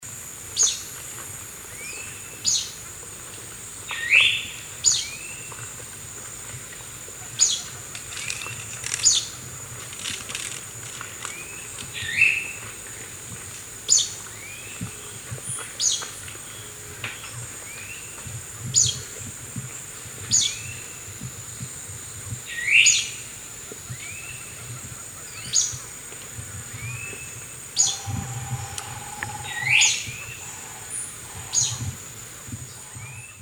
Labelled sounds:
Yellow-margined Flatbill (Tolmomyias flavotectus)
- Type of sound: call, song
- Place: Esmeraldas: Río Mataje road, Ecuador
- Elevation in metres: 130
- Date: 1997-02-22 12:15